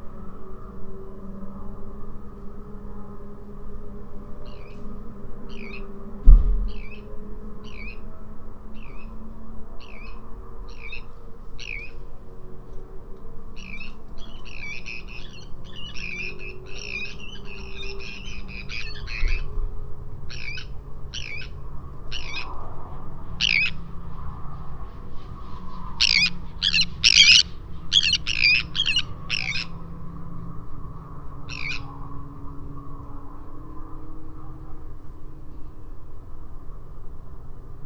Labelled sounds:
Sandwich Tern (Thalasseus sandvicensis)
- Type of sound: flight call
- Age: adult
- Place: Rosslare Harbour, Wexford, County Wexford, Ireland
- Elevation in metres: 20
- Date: 2023-08-05 23:30
- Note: Nocturnal. Several birds